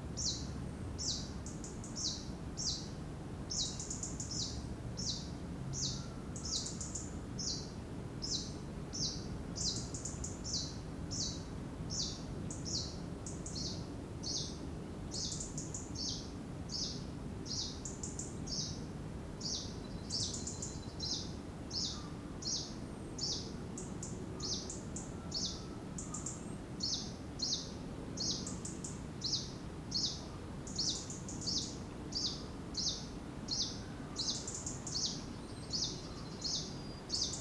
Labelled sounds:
Greenish Warbler (Phylloscopus trochiloides)
- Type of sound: call